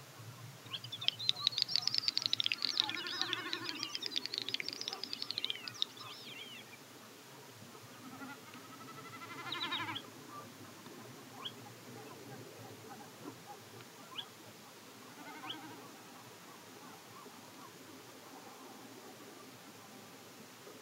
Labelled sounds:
Great Snipe (Gallinago media)
- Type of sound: song